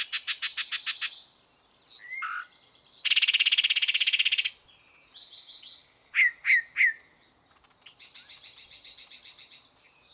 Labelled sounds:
Yellow-breasted Chat (Icteria virens)
- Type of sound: song